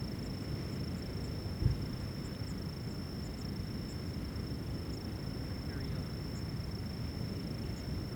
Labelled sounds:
American Yellow Warbler (Setophaga aestiva)
- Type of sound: flight call
- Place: Westport, Bristol, Massachusetts, United States
- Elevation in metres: 0
- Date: 2013-09-05 06:30
- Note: flight call of two birds migrating to mainland